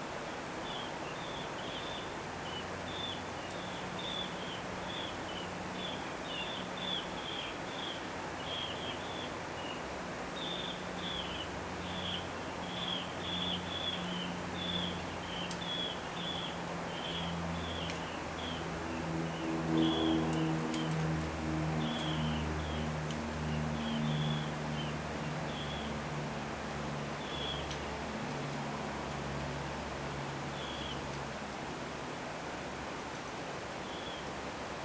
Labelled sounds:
Dunlin (Calidris alpina)
- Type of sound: nocturnal flight call